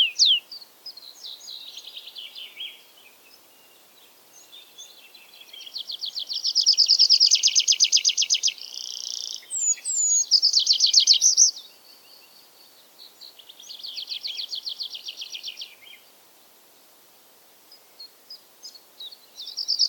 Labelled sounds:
Tree Pipit (Anthus trivialis)
- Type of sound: song